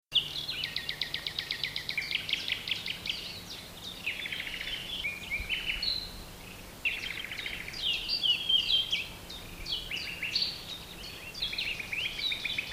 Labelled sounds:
Eurasian Blackcap (Sylvia atricapilla)
- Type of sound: alarm call, song
- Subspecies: atricapilla
- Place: Biscarrosse, Landes forest, Aquitaine, France
- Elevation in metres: 20
- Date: 2013-05-10 16:00
- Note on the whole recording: Song and calls coming from small willow trees near a lake. Two adults were singing first, and then, they gave several alarm calls. There was a Black Kite in the sky circling above the shore